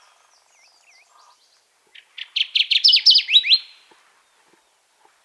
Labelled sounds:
Kirtland's Warbler (Setophaga kirtlandii)
- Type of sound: song
- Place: Curtis & Kobbs Rd, Michigan, United States
- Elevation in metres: 240
- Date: 2018-05-12 07:45
- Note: Natural vocalizations in young Jack Pine. Same bird as in XC419387